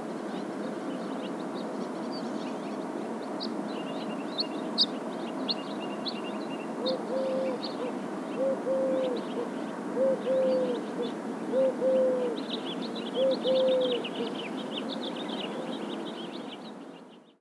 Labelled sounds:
Eurasian Collared Dove (Streptopelia decaocto)